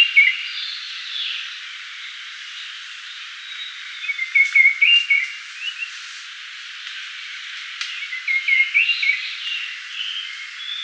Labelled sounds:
Dapple-throat (Arcanator orostruthus)
- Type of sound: song